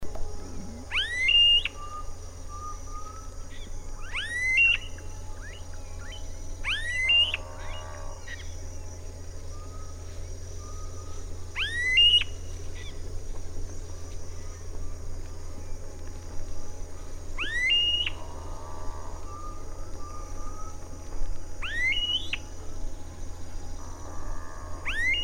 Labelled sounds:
Smooth-billed Ani (Crotophaga ani)
- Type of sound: song
- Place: Miranda, MS. Refúgio da Ilha, Brazil
- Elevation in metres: 110
- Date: 2013-10-11 16:50
- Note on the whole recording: along levée with pasture on both sides - small flock